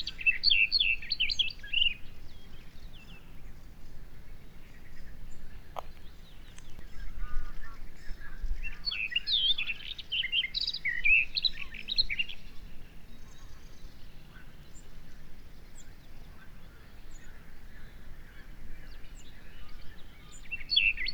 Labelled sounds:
Barred Warbler (Curruca nisoria)
- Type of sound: song